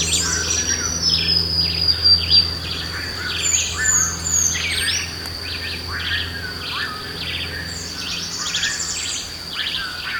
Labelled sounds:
Chestnut-headed Tanager (Thlypopsis pyrrhocoma)
- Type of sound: song